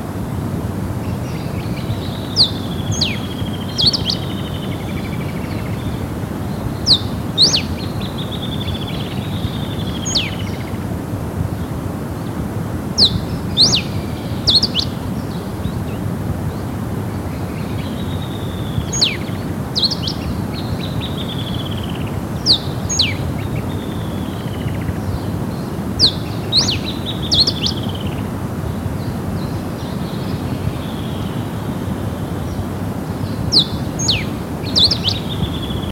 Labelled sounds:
Apurimac Brushfinch (Atlapetes forbesi)
- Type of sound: song